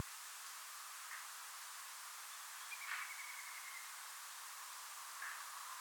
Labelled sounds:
Little Grebe (Tachybaptus ruficollis)
- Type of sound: flight call
- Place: Maarn, Utrechtse Heuvelrug, Utrecht, Netherlands
- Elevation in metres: 10
- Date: 2019-05-07 01:00